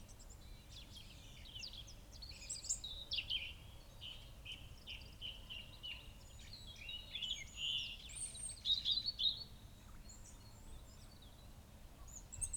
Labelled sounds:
European Robin (Erithacus rubecula)
- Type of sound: song